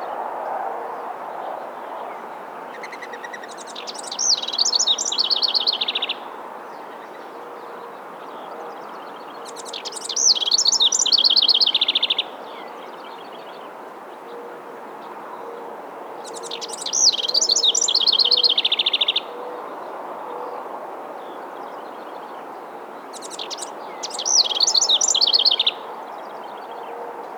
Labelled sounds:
House Wren (Troglodytes aedon)
- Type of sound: song